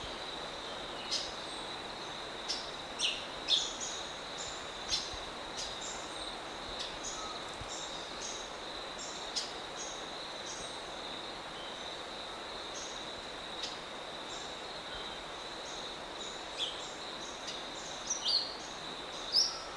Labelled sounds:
Giant Sunbird (Dreptes thomensis)
- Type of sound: song